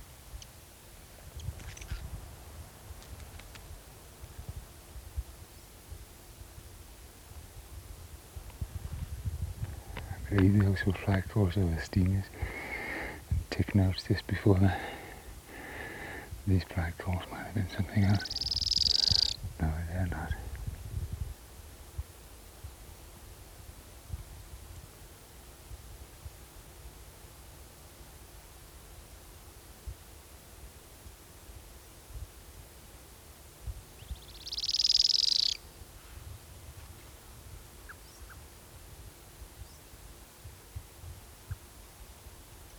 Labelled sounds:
Streak-backed Canastero (Asthenes wyatti)